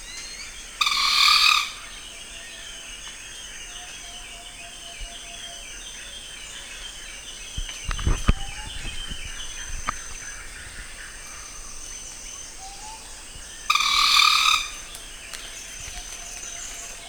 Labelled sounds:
Rufous-sided Broadbill (Smithornis rufolateralis)
- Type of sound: call